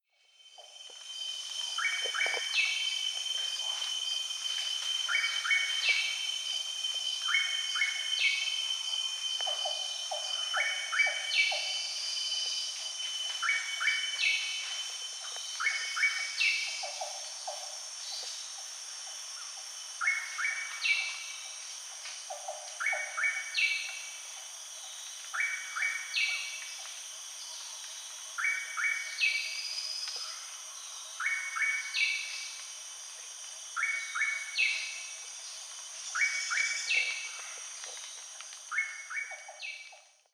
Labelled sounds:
Bronzed Drongo (Dicrurus aeneus)
- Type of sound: call
- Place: nr. Lesan Protection Forest, Kabupaten Berau, Kalimantan Timur, Indonesia
- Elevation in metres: 90
- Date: 2019-07-01 11:30
- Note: Bronzed Drongo? Recorded in are of mixed mature secondary and (supposedly) primary forest, but likely some historic selective logging